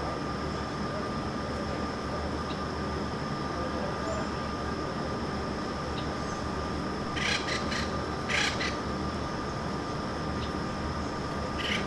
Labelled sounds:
Acorn Woodpecker (Melanerpes formicivorus)
- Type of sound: song